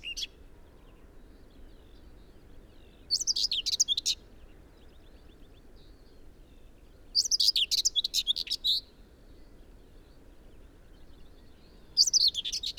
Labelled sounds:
Common Whitethroat (Curruca communis)
- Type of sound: song